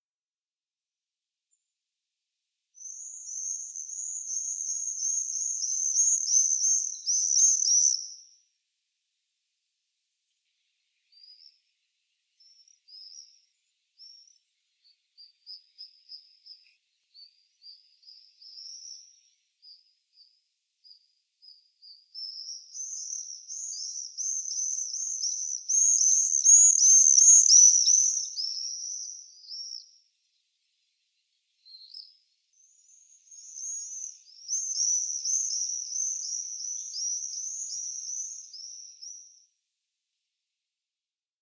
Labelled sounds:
Common Swift (Apus apus)
- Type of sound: flight call, song
- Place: Essen-Rüttenscheid, Nordrhein-Westfalen, Germany
- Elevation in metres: 120
- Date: 2016-07-19 07:56